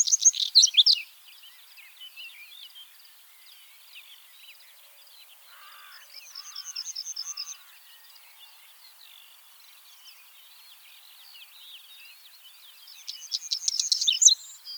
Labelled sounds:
Whinchat (Saxicola rubetra)